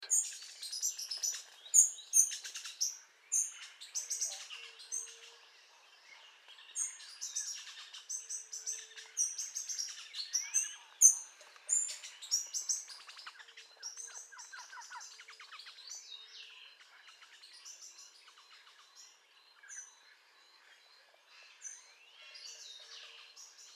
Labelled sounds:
Cinnamon-bellied Saltator (Saltator grandis)
- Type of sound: call, song
- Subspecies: vigorsii
- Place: Tecuitata (pueblo), Nayarit, Mexico
- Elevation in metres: 500
- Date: 2019-04-27 07:34
- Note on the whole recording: a chase at the start with much chatter and many high calls, then male song without female duet chatter